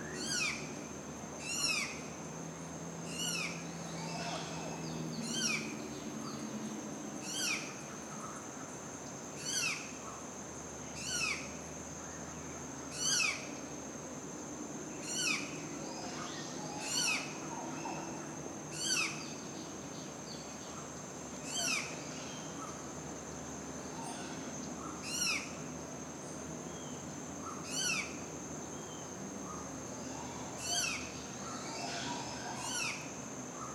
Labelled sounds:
Brown Jay (Psilorhinus morio)
- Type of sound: call